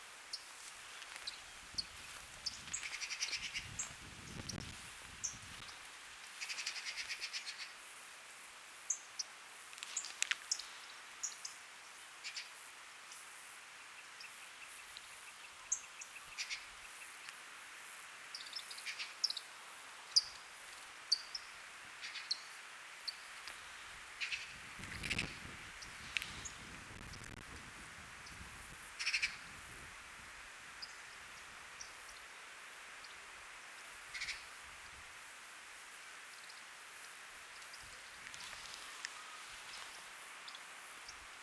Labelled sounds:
Pine Bunting (Emberiza leucocephalos)